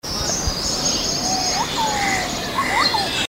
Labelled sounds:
Yellow-footed Green Pigeon (Treron phoenicopterus)
- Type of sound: song
- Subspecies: phoenicopterus
- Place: The Estate, Sultanpur, Delhi, India
- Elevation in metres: 200
- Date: 2011-03-12
- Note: Recorded in the grounds of the hotel in some fruiting trees